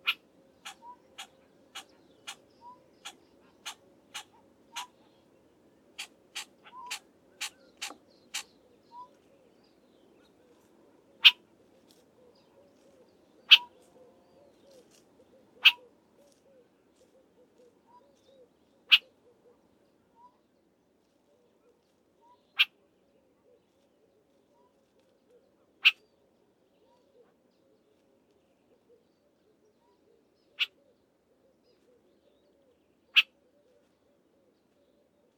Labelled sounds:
Southern Tchagra (Tchagra tchagra)